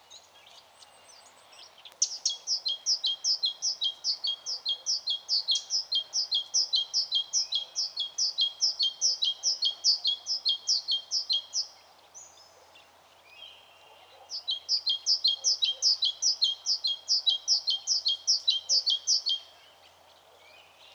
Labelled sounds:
Great Tit (Parus major)
- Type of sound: song